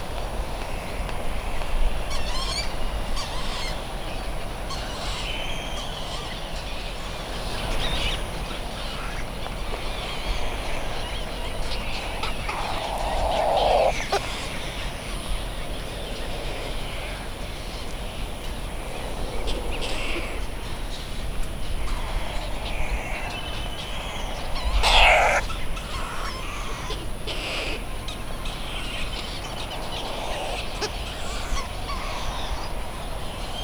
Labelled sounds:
Bonin Petrel (Pterodroma hypoleuca)
- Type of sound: call, flight call
- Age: adult
- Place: Volunteer House, Sand Island, Midway Atoll, United States
- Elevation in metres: 10
- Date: 2022-04-01 22:00
- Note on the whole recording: Recording of the colony. Observed at least 100 individuals